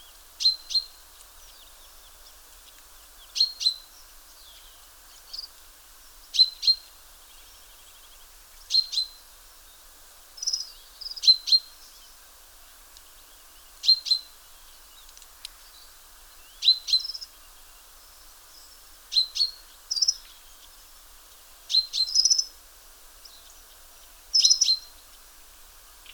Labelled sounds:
Common Chaffinch (Fringilla coelebs)
- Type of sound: call
- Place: Notre-Dame-des-Landes, Loire-Atlantique, Pays de la Loire, France
- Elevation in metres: 60
- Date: 2016-11-03 09:30